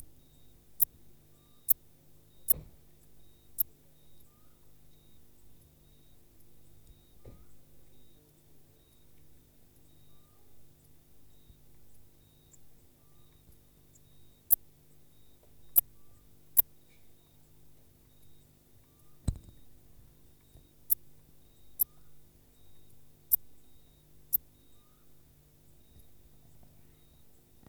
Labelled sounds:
Cyclades Marbled Bush-cricket (Eupholidoptera kykladica)
- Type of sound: calling song